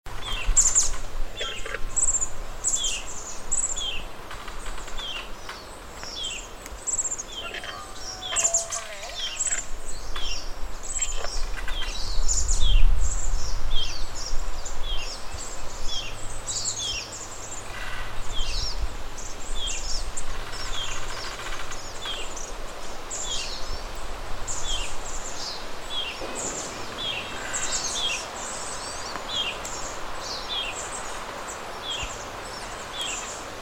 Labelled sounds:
Purple Finch (Haemorhous purpureus)
- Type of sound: call
- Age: nestling
- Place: Rocky Point Bird Observatory, Metchosin, Vancouver Island, BC, Canada
- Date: 2012-08-06 12:12
- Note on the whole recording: fledgling perched stationary in fir canopy, call volume varied greatly while bird was perched stationary Recorded on a Marantz PMD661 recorder using a Sennheiser ME66 microphone